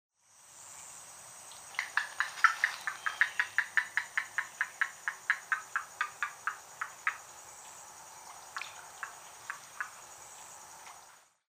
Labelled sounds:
Green Heron (Butorides virescens)
- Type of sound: call, flight call
- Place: Pine Island Conservation Area, Merritt Island, Florida, United States
- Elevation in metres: 0
- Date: 2015-08-17 07:09
- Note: in canal on mangrove, disturbed by me and flew away